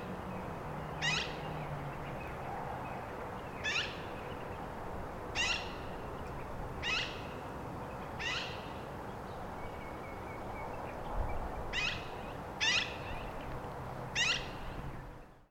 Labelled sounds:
Alexandrine Parakeet (Psittacula eupatria)
- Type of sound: call